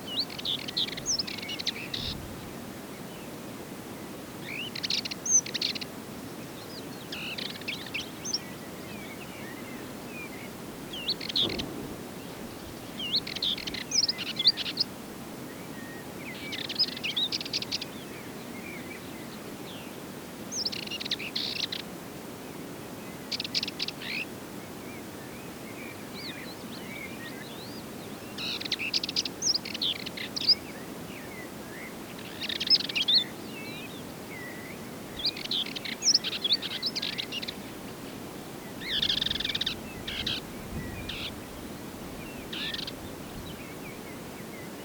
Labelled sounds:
Dartford Warbler (Curruca undata)
- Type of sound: song